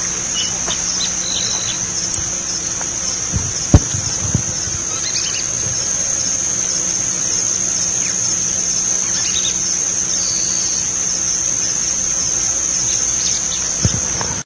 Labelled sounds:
Mouse-colored Tyrannulet (Phaeomyias murina)
- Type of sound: song